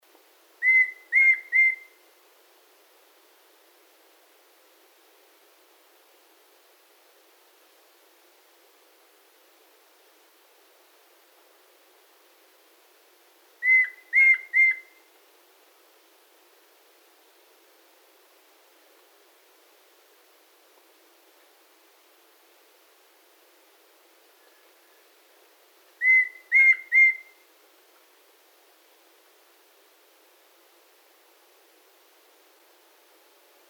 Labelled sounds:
White-bellied Antpitta (Grallaria hypoleuca)
- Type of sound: song
- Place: NE of San Jose de Lourdes, Cajamarca, Peru
- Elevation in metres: 2100
- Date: 1998-08-18 09:00
- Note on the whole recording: Song from the same individual as XC132113, now after playback. Perched about 10-12cm up in understory of semi-disturbed forest at edge of pasture. Bird was collected (LSUMZ)